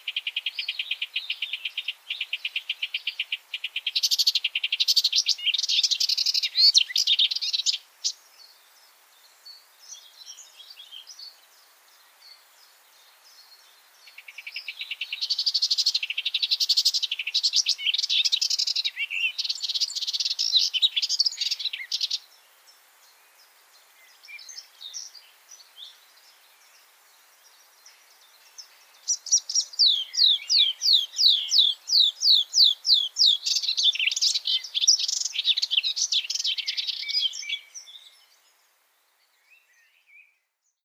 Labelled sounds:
Melodious Warbler (Hippolais polyglotta)
- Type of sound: song